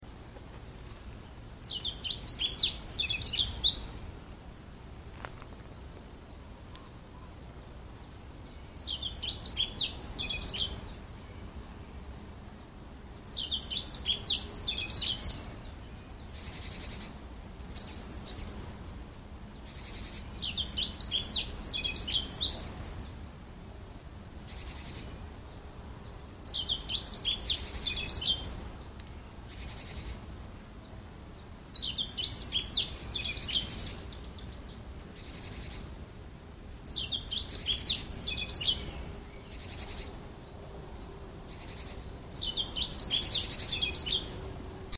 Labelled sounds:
Yellow-throated Bunting (Emberiza elegans)
- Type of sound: song
- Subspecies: elegans
- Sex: male
- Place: Gakhwa Reservoir, Gakhwa-dong, Gwangju, South Korea
- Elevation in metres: 150
- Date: 2014-05-31 08:00
- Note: Recording made using LG Optimus smartphone. The recording contains a single male Yellow-throated Bunting singing from an open perch at approximately the middle of a coniferous tree along a mountain trail. On the recording a Coal Tit can be heard, approaching closer to the microphone